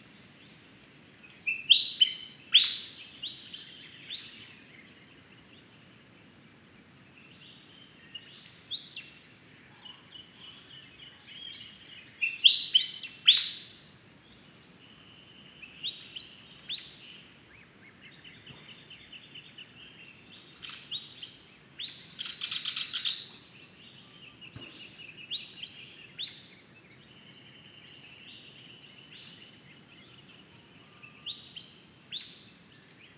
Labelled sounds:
Willie Wagtail (Rhipidura leucophrys)